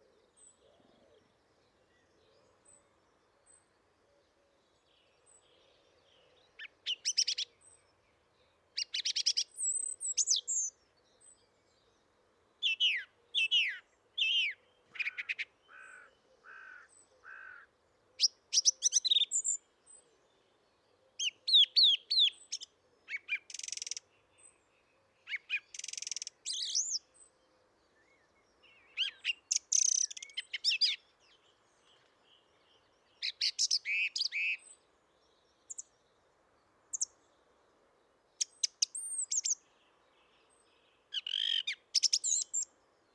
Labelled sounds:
Song Thrush (Turdus philomelos)